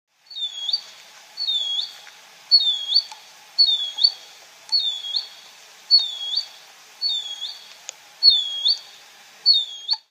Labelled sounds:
Band-winged Nightjar (Systellura longirostris)
- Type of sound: call
- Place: Capelinha Pireneus - Pirenópolis, Goiás, Brazil
- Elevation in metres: 1300
- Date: 2017-12-24 05:30
- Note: The bird was in a "Campo rupestre" area, with lots of rocks and herbaceous vegetation. With Tulio Dornas, Nunes DAcosta